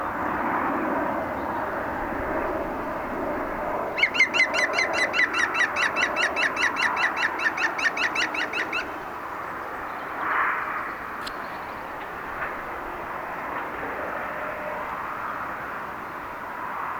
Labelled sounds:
European Green Woodpecker (Picus viridis)
- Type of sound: call
- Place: Great Britain (near Rearsby), Leicestershire, England, United Kingdom
- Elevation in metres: 70
- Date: 2020-03-24 13:40